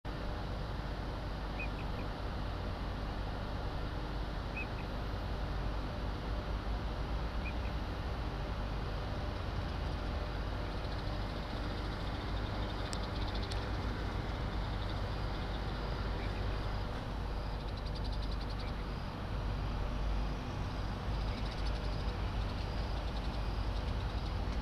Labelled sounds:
Red-vented Bulbul (Pycnonotus cafer)
- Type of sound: call
- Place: BTPS STP, India
- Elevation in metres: 220
- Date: 2017-10-28